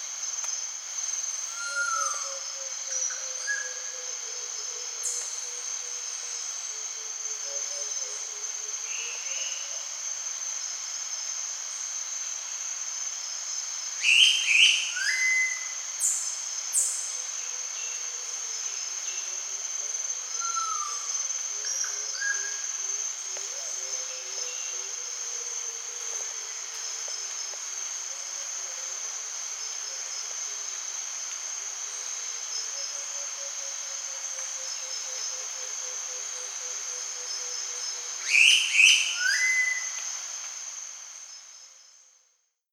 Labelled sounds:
Piping Crow (Corvus typicus)
- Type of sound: call